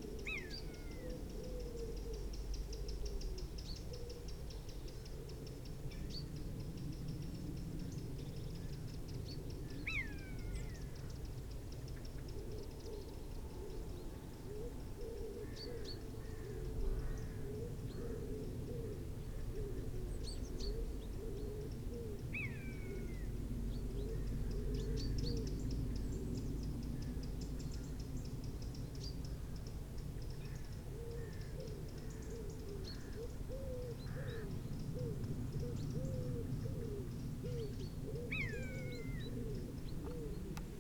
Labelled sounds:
Common Buzzard (Buteo buteo)